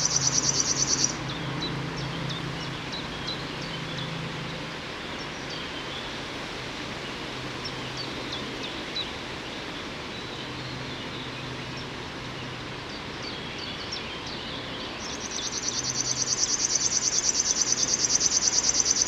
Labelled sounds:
River Warbler (Locustella fluviatilis)
- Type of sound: song